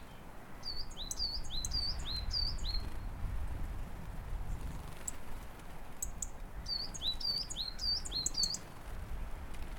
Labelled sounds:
Coal Tit (Periparus ater)
- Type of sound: song
- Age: adult
- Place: Isle of Rum, Scotland, United Kingdom
- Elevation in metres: 10
- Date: 2021-01-31 11:34